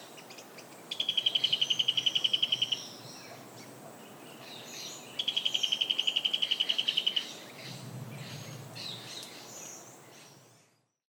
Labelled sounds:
Trilling Gnatwren (Ramphocaenus melanurus)
- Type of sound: song